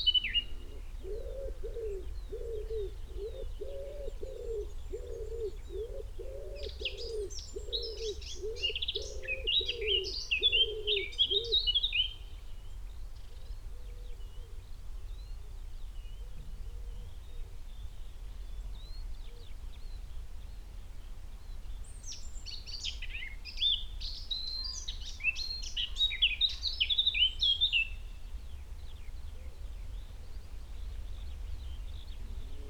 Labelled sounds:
Eurasian Blackcap (Sylvia atricapilla)
- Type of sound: song